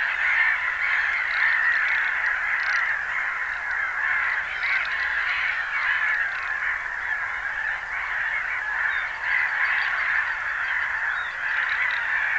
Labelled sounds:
Garganey (Spatula querquedula)